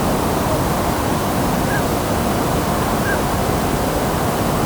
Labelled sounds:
Northern Pintail (Anas acuta)
- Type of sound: nocturnal flight call
- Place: Massena (near Villeneuve-d'Ascq), Nord, Hauts-de-France, France
- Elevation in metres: 30
- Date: 2022-04-03 22:46